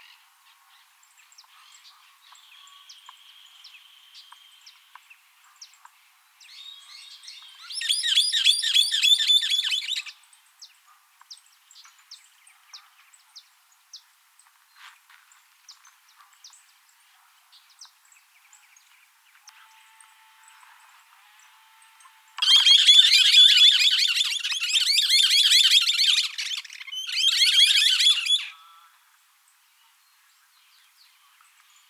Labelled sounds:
Scimitar-billed Woodcreeper (Drymornis bridgesii)
- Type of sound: song